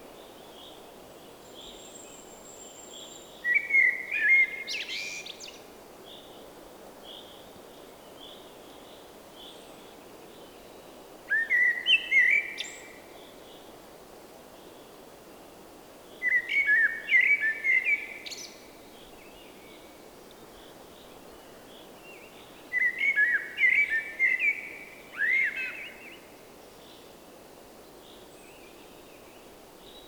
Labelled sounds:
Common Blackbird (Turdus merula)
- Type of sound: song